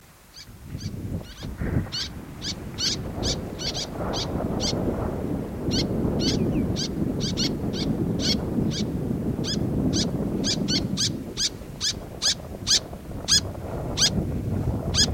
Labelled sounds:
Little Tern (Sternula albifrons)
- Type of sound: call
- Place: Silain, Semau Island, Indonesia
- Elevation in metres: 50
- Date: 2012-08-13 07:00
- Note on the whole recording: Four birds, 2 prs, probably nesting close by and flying close over my head